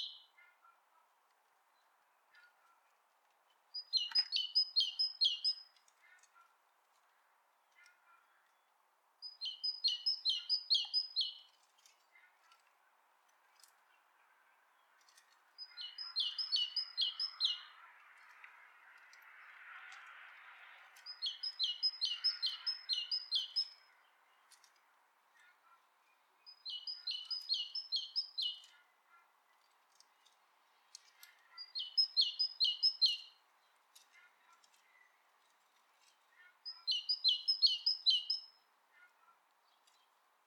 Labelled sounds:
Great Tit (Parus major)
- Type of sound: song